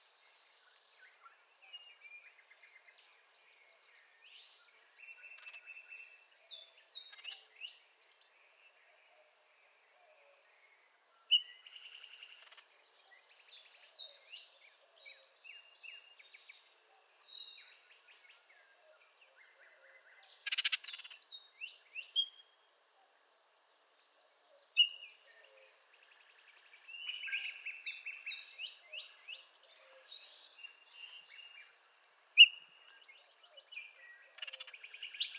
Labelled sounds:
Streak-backed Oriole (Icterus pustulatus)
- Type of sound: call